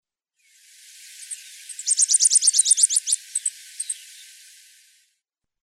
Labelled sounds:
Grassland Yellow Finch (Sicalis luteola)
- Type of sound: song
- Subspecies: bogotensis
- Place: Finca El Emporio (represa), Villa de Leyva, Boyaca, Colombia
- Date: 2002-05-28